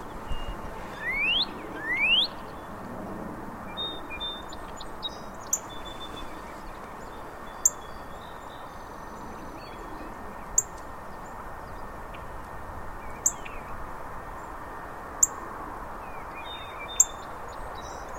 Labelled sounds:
Northern Cardinal (Cardinalis cardinalis)
- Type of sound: call